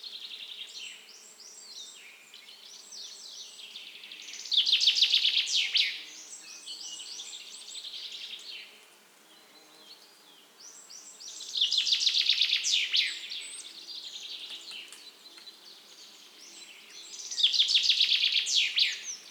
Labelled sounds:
Common Chaffinch (Fringilla coelebs)
- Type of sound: song